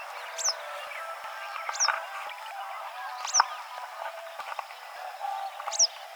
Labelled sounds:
Western Yellow Wagtail (Motacilla flava)
- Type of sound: flight call
- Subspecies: beema
- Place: Atoon Kalan, Sawai Madhopur, Rajasthan, India
- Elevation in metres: 260
- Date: 2019-11-14 10:30